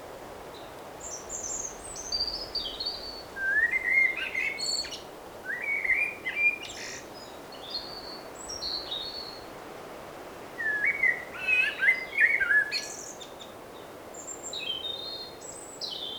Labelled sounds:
Common Blackbird (Turdus merula)
- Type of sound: song